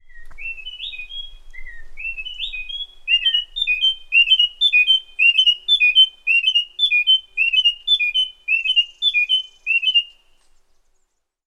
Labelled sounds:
Munchique Wood Wren (Henicorhina negreti)
- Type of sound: song
- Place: Montezuma Peak Road, Pueblo Rico, Risaralda, W Andes - Tatama National Park, Colombia
- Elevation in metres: 2500